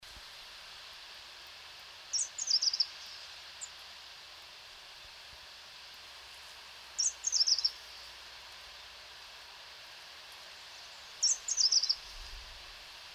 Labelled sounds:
Grey-sided Bush Warbler (Cettia brunnifrons)
- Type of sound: song
- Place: Zuluk, East Sikkim, Sikkim, India
- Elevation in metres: 2800
- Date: 2019-04-17 07:20